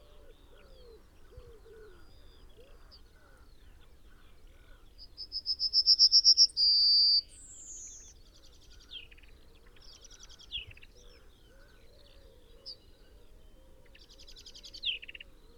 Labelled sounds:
Yellowhammer (Emberiza citrinella)
- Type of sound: song